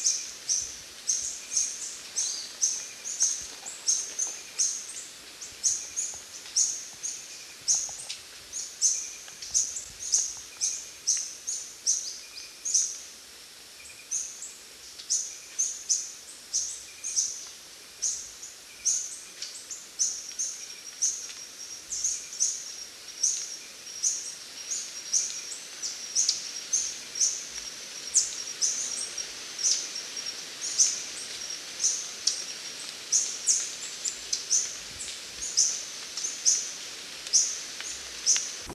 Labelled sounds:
Yellow-backed Tanager (Hemithraupis flavicollis)
- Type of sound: begging call, call
- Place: Estação Ecológica de Murici, Murici, Alagoas, Brazil
- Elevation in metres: 590
- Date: 2007-04-19 13:30